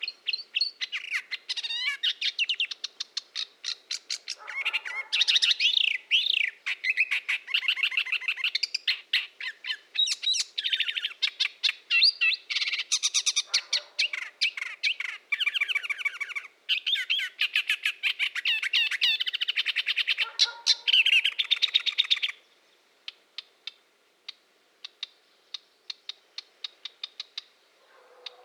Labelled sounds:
Thick-billed Warbler (Arundinax aedon)
- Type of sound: song
- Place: Kabansky District, Buryatia, Russian Federation
- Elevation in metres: 440
- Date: 2019-06-26 05:00